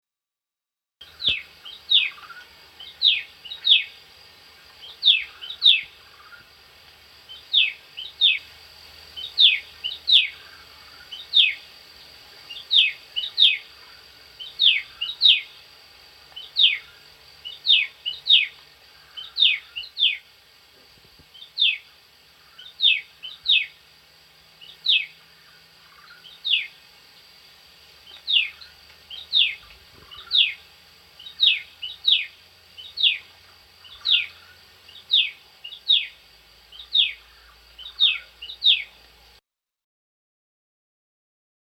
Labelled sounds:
Temminck's Babbler (Pellorneum pyrrogenys)
- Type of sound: song
- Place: Mount Kinabalu, Sabah, Borneo, Malaysia
- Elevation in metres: 1500
- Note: out of date scientific name